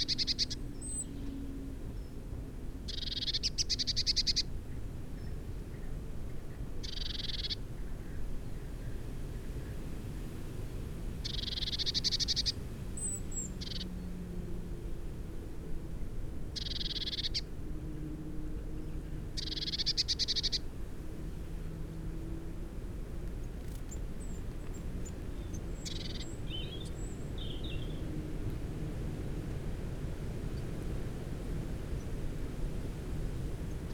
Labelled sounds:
Eurasian Blue Tit (Cyanistes caeruleus)